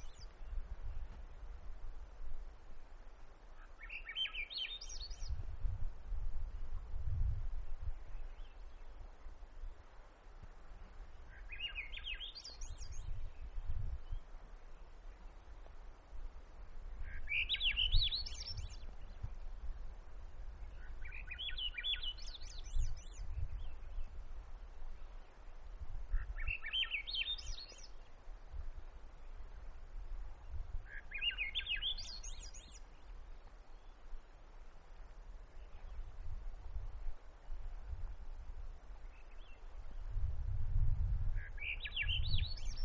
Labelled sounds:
Swainson's Thrush (Catharus ustulatus)
- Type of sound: song